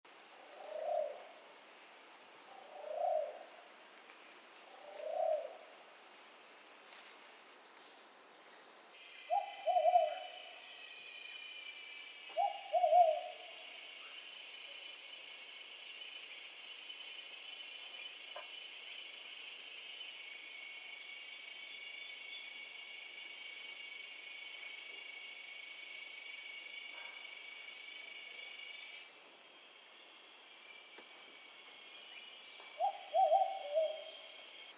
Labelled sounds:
Plumbeous Pigeon (Patagioenas plumbea)
- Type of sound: call, song
- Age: adult
- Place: Sadiri Lodge, Bolivia
- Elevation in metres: 900
- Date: 2023-11-07 10:17
- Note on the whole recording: growl calls; interval shortened at 0:09, songs; shortened at 0:35, long series of growls